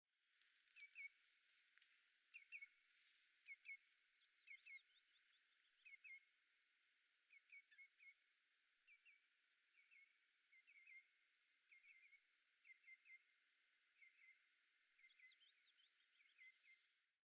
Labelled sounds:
Common Greenshank (Tringa nebularia)
- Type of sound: song
- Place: Kirakkajoki P (near Inari), Pohjois-Lappi, Lappi, Finland
- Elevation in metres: 130
- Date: 2022-06-09 10:00